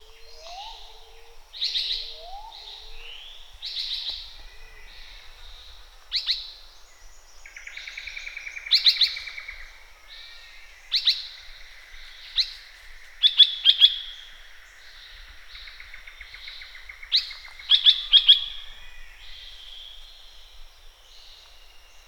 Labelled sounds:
Australian Logrunner (Orthonyx temminckii)
- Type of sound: call
- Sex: female, male
- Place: Mary Cairncross Scenic Reserve, Maleny, Queensland, Australia
- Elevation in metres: 460
- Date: 2016-12-31 05:30
- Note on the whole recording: Long territorial dispute sequence between pairs of Logrunner. At least three pairs observed during interaction